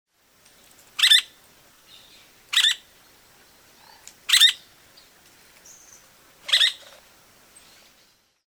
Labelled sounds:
Yellow-fronted Woodpecker (Melanerpes flavifrons)
- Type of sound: call
- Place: Parque Nacional Itatiaia (Hotel Simon), Rio de Janeiro, Brazil
- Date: 2004-02-19